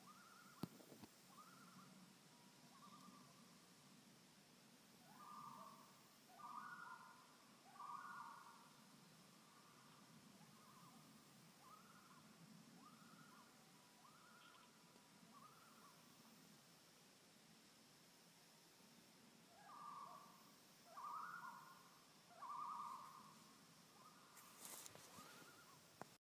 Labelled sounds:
Common Loon (Gavia immer)